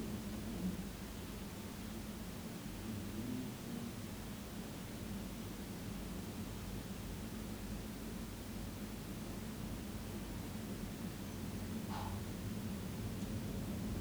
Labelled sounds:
Ctenodecticus ramburi
- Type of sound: calling song